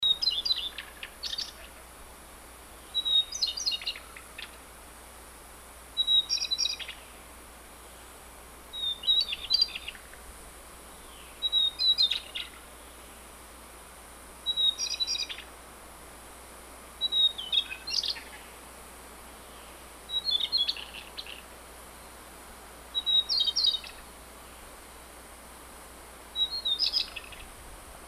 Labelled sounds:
Taiwan Shortwing (Brachypteryx goodfellowi)
- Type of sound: song
- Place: Dasyeushan Forest Reserve, Taiwan
- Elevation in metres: 2100
- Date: 2009-04-24 09:00
- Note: Considered an endemic species by some - Taiwan Shortwing